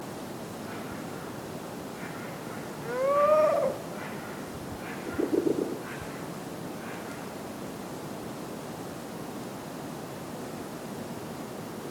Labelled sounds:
Tawny-browed Owl (Pulsatrix koeniswaldiana)
- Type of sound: call, song
- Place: Itatiaia National Park, Rio de Janeiro, Brazil
- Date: 2004-07-29 06:00
- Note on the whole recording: ID certainty 100%. (Archiv. tape 326 side A track 1 seq. D)